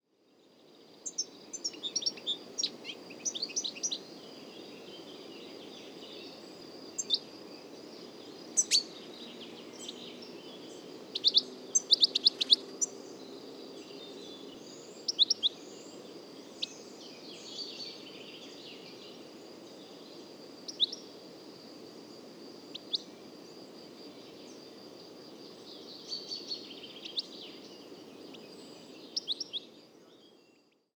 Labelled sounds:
European Goldfinch (Carduelis carduelis)
- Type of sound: song
- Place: Arrondissement d'Argelès-Gazost (near Lourdes), Hautes-Pyrénées, Occitanie, France
- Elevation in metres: 480
- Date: 2024-04-27 12:21